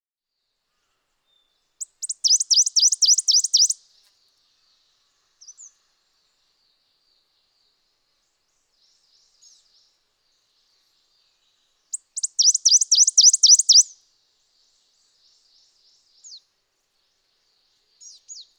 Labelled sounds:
Western Crowned Warbler (Phylloscopus occipitalis)